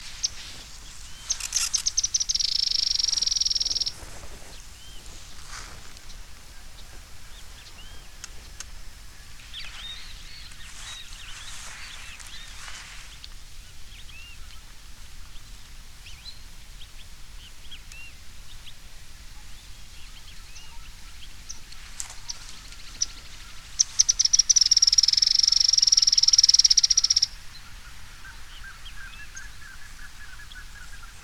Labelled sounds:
Sooty Tyrannulet (Serpophaga nigricans)
- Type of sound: song
- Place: Taim area, Rio Grande do Sul, Brazil
- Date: 2005-08-07 07:15
- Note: ID certainty 100%. (Archiv. tape 381 side B track 13 seq. B)